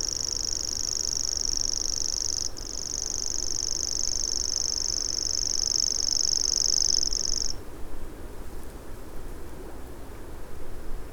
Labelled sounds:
Common Grasshopper Warbler (Locustella naevia)
- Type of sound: song